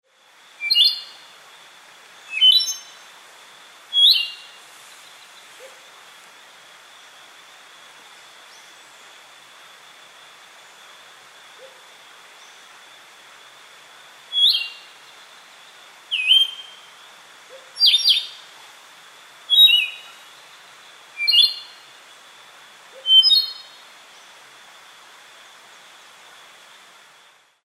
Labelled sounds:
Andean Solitaire (Myadestes ralloides)
- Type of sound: song
- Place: PRN Barbas-Bremen // Circuito Turistico Sur Oriente, Pereira, Risaralda, Colombia
- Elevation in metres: 2000
- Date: 2019-02-12 07:00